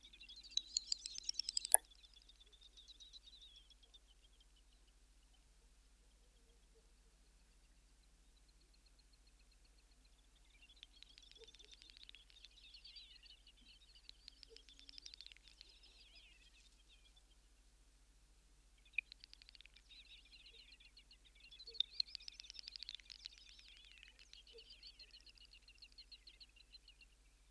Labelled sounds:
Great Snipe (Gallinago media)